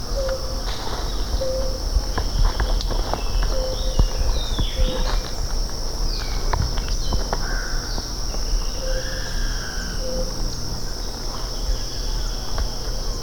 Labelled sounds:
Blue Ground Dove (Claravis pretiosa)
- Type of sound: song
- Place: Carara NP, Puntarenas Prov., Costa Rica
- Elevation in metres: 260
- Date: 1996-03-04